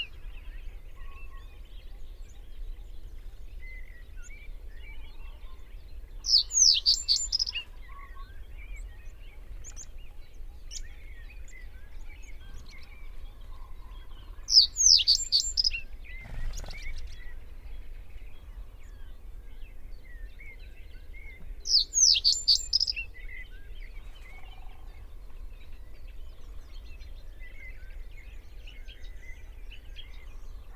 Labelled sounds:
Common Reed Bunting (Emberiza schoeniclus)
- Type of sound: song